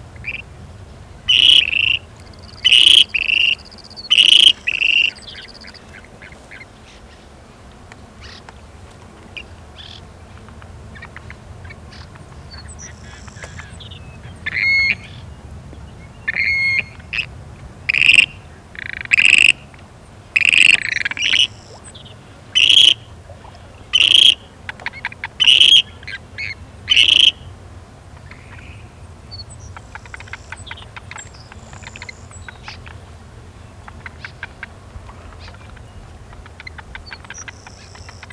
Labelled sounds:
Clark's Grebe (Aechmophorus clarkii)
- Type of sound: call